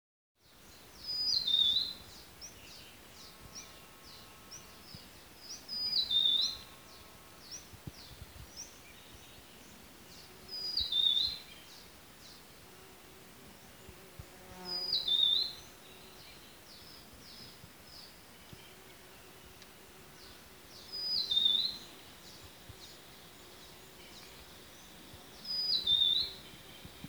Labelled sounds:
Chestnut-bellied Mountain Tanager (Dubusia castaneoventris)
- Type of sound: song
- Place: Bosque nublado de Chihuana, Huancavelica, Peru
- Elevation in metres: 2800
- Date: 2021-08-14 07:00